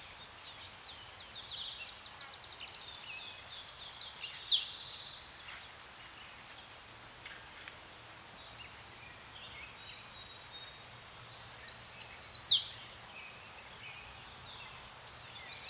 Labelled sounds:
Chestnut-sided Warbler (Setophaga pensylvanica)
- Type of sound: song
- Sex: male
- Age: adult
- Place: Lyon's Woods Forest Preserve, Lake County, Illinois, United States
- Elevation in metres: 200
- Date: 2020-07-06 06:40
- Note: Singing at edge and within open oak savannah